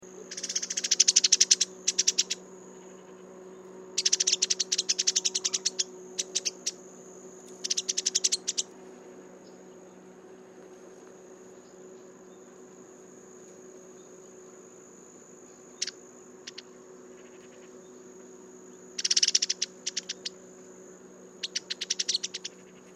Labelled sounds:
Cetti's Warbler (Cettia cetti)
- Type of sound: call
- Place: Embassament d'Utxesa-Secà, Segrià, Catalunya, Spain
- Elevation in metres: 150
- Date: 2018-07-31 08:00